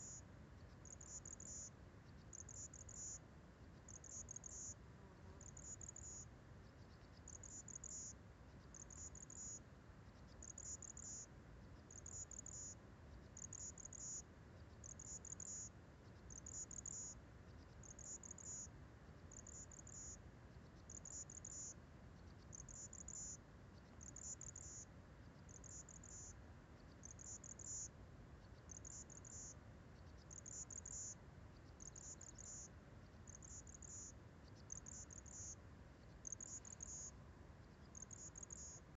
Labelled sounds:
West Himalayan Bush Warbler (Locustella kashmirensis)
- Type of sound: song